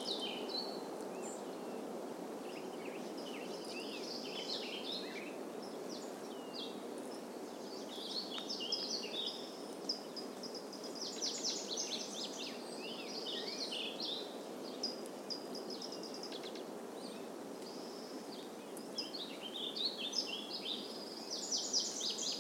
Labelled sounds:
Lazuli Bunting (Passerina amoena)
- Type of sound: song